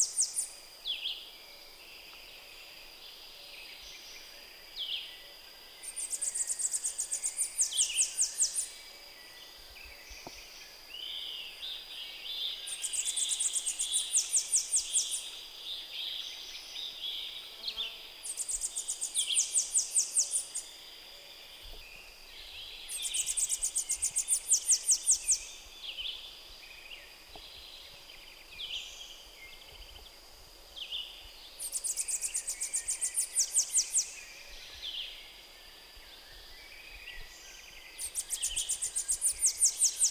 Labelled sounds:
Bananaquit (Coereba flaveola)
- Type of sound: song